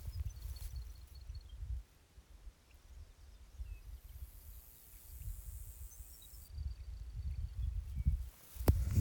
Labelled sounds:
Baird's Sparrow (Centronyx bairdii)
- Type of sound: song
- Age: adult
- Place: Melville, Sweet Grass County, Montana, United States
- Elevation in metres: 1500
- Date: 2020-07-09 09:51